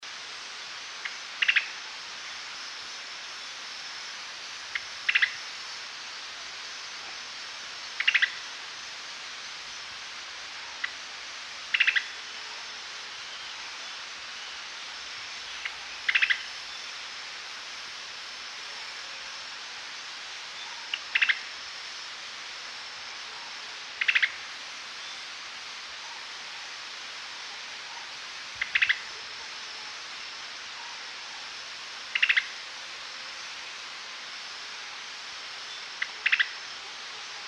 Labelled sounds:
Rusty-fronted Tody-Flycatcher (Poecilotriccus latirostris)
- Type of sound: song
- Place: Rio Araguaia, Parque Estadual do Cantão, Pium, Tocantins, Brazil
- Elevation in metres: 170
- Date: 2000-01-26 6:10
- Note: DCB 305-10